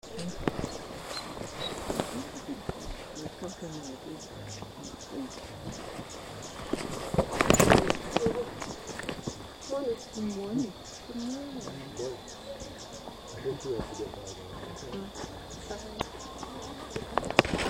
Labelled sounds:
Red-capped Flowerpecker (Dicaeum geelvinkianum)
- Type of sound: call
- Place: Anji Valley nr Mt Hagen Enga province, Papua New Guinea
- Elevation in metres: 2000
- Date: 2013-07-09 06:30
- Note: The ticking notes are the flowerpecker, foraging in some blossoms in a small tree